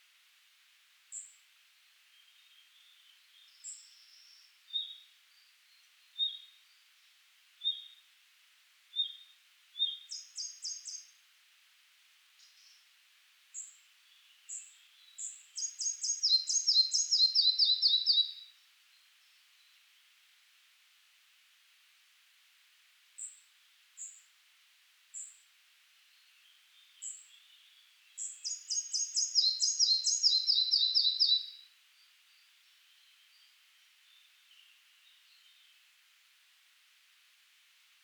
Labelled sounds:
Red-breasted Flycatcher (Ficedula parva)
- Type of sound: song